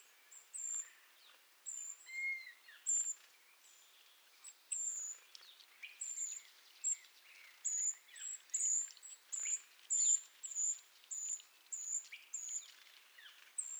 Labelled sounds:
Brown Creeper (Certhia americana)
- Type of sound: call